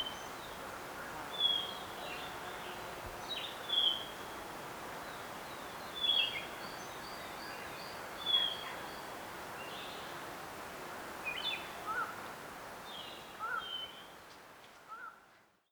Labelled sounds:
Highland Tinamou (Nothocercus bonapartei)
- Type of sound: song